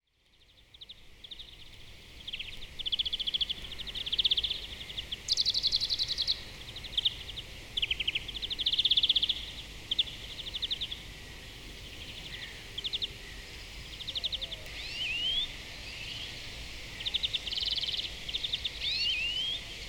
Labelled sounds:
European Greenfinch (Chloris chloris)
- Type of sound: song
- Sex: male
- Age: adult
- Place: Arrondissement d'Orléans (near Chécy), Loiret, Centre-Val de Loire, France
- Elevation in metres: 110
- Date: 2022-07-11 09:30